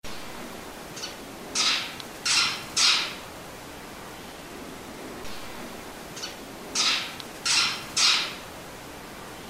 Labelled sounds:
Satin Swiftlet (Collocalia uropygialis)
- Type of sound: call
- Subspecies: albidior
- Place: Ouvea, New Caledonia, France
- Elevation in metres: 10
- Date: 2015-07-29 11:00
- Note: Calls from a flying bird is a small breeding cave, repeated. Slight chance it could be a White-rumped Swiftlet